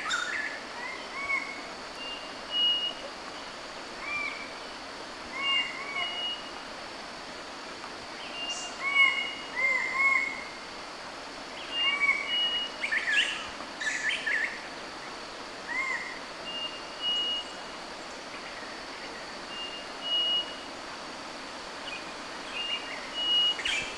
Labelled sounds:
Bicolored Scrubwren (Aethomyias nigrorufus)
- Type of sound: song